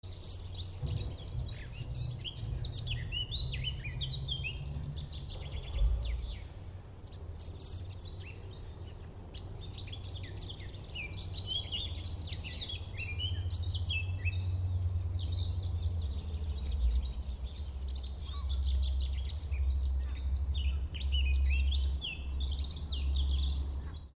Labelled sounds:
Eurasian Blackcap (Sylvia atricapilla)
- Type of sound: song
- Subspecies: atricapilla
- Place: Marais de l'Etournel, Pougny, Ain, France
- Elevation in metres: 340
- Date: 2008-03-03